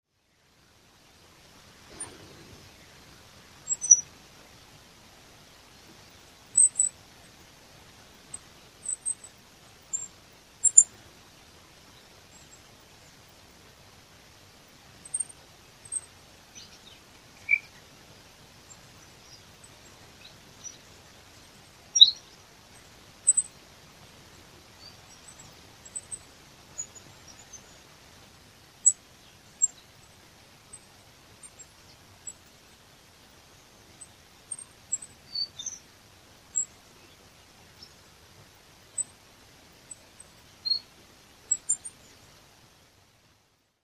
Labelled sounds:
Goldcrest (Regulus regulus)
- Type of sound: call, subsong
- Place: Lokvata, Strelcha, Pazardzhik Province, Bulgaria
- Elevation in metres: 750
- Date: 2016-01-30 16:00